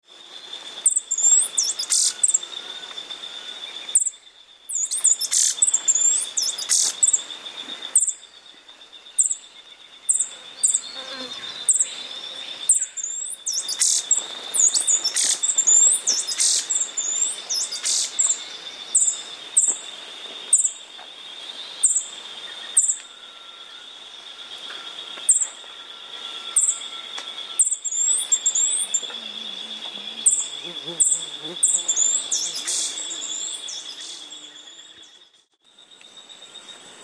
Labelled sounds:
Yellow-shouldered Grosbeak (Parkerthraustes humeralis)
- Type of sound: song
- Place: Cristalino Jungle Lodge, MT, Brazil
- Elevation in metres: 260
- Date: 2013-10-15 10:00